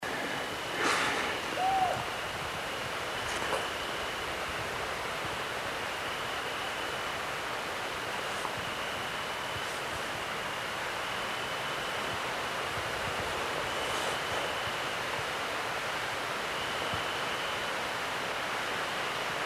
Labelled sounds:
Rufous-banded Owl (Strix albitarsis)
- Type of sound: call, song
- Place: Antioquia: Páramo de Frontino, Colombia
- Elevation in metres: 2600
- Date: 2004-08-17 05:10
- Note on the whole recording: Tape ref. A 229-237